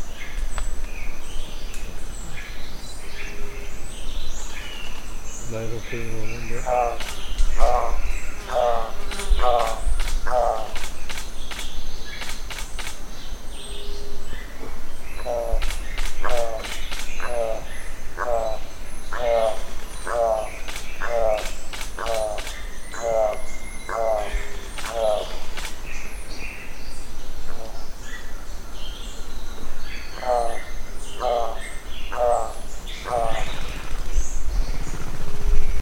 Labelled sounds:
Spot-billed Toucanet (Selenidera maculirostris)
- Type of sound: song